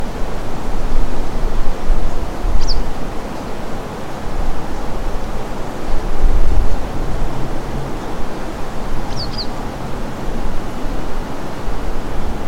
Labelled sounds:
Western Yellow Wagtail (Motacilla flava)
- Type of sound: flight call
- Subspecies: flavissima
- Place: West Ealing, Greater London, England, United Kingdom
- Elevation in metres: 40
- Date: 2020-09-18 06:48
- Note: overflying migrant